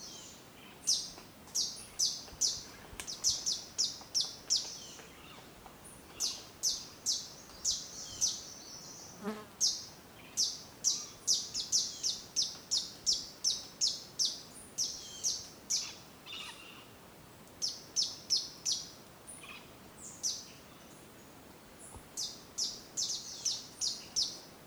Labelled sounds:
Brown Violetear (Colibri delphinae)
- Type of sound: song